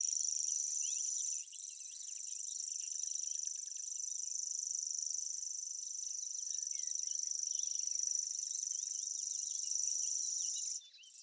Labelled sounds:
Common Grasshopper Warbler (Locustella naevia)
- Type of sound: song
- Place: Observatoire de la Réserve Naturelle de l'Estuaire de la Seine (near Gonfreville-l'Orcher), Seine-Maritime, Normandie, France
- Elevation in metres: 10
- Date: 2022-04-26 09:15
- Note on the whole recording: wildtronics mono amplified Tascam Dr05 discuss in XC, first upload as L. luscinoides and Antonio Xeira, Ulf Elman and Olivier Swift told me that it was L naevia. Thanks